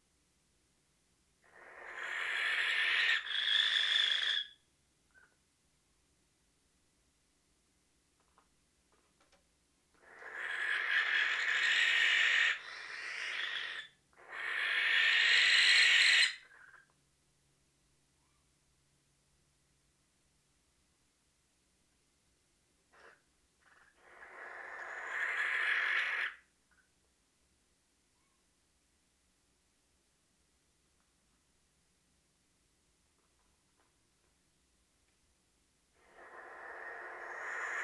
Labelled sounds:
Western Barn Owl (Tyto alba)